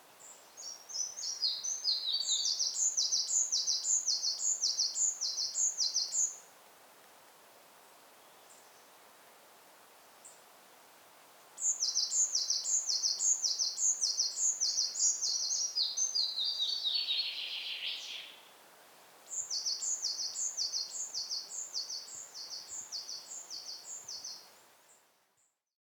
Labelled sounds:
Eurasian Blue Tit (Cyanistes caeruleus)
- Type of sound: song